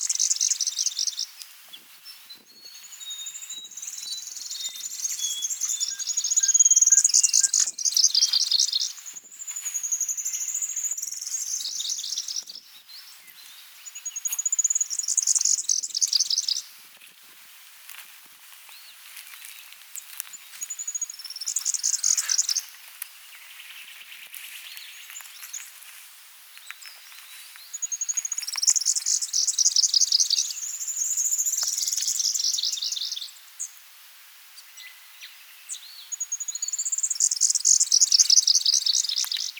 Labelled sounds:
Splendid Fairywren (Malurus splendens)
- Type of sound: song
- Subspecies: splendens
- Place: Dryandra Woodland, WA, Australia
- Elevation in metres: 360
- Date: 2018-12-02 10:30
- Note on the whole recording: Natural calls from single individual in nearby shrubs